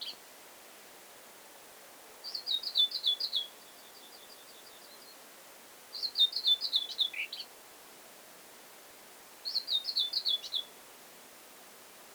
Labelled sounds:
Common Whitethroat (Curruca communis)
- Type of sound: song